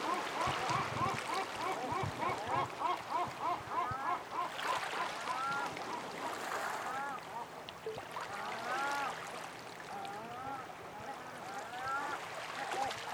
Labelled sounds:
Yellow-footed Gull (Larus livens)
- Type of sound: call